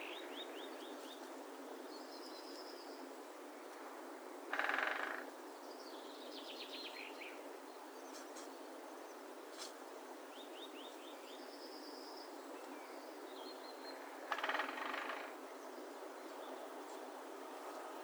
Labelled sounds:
Lesser Spotted Woodpecker (Dryobates minor)
- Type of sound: drumming